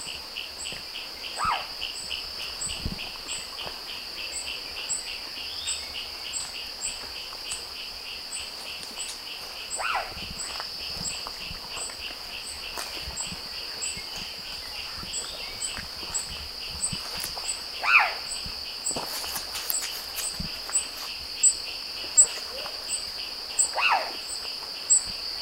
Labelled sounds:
Bannerman's Turaco (Tauraco bannermani)
- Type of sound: alarm call